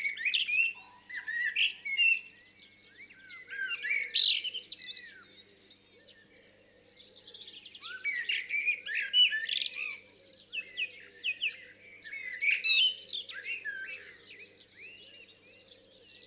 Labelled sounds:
Common Blackbird (Turdus merula)
- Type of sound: song